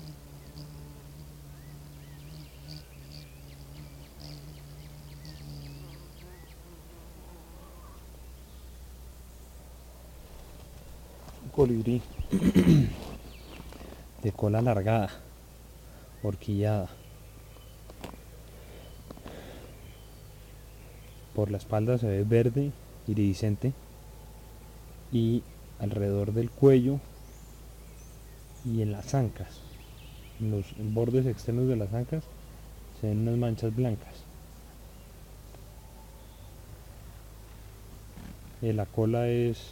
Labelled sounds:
Longuemare's Sunangel (Heliangelus clarisse)
- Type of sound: call